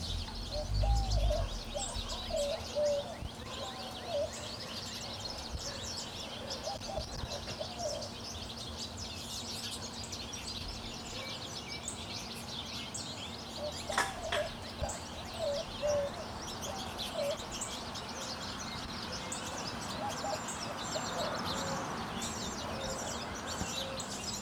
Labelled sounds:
White-winged Dove (Zenaida asiatica)
- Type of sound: song
- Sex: male
- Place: 9 (near Bossier City), Bossier Parish, Louisiana, United States
- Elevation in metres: 50
- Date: 2014-04-20 09:57
- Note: Lots of AMGO still lingering